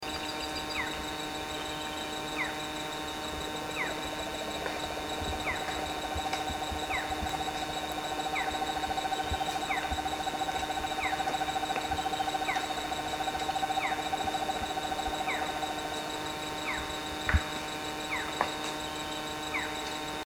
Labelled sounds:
Black-capped Screech Owl (Megascops atricapilla)
- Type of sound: song
- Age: adult
- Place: Sao Jose dos Campos, state of Sao Paulo, Brazil
- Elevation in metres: 700
- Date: 2021-06-04 06:00